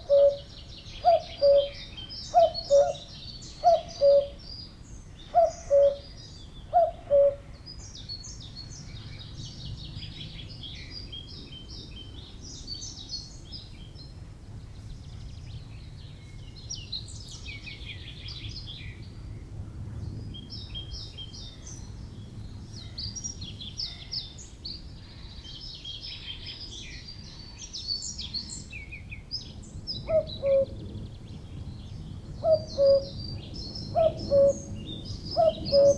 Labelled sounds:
Common Cuckoo (Cuculus canorus)
- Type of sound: song